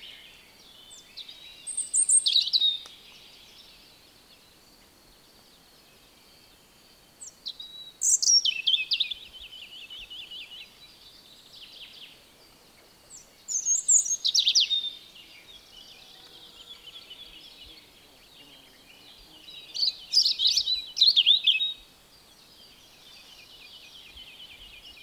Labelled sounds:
European Robin (Erithacus rubecula)
- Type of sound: song